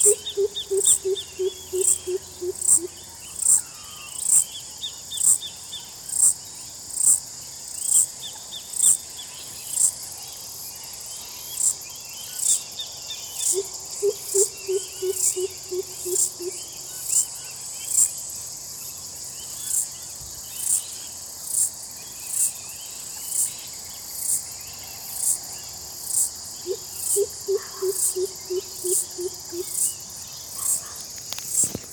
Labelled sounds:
Pheasant Coucal (Centropus phasianinus)
- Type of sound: call